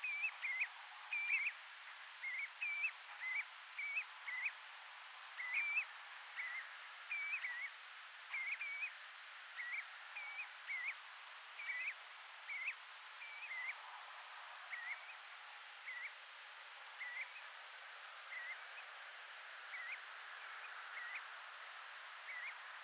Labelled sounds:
Common Ringed Plover (Charadrius hiaticula)
- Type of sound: nocturnal flight call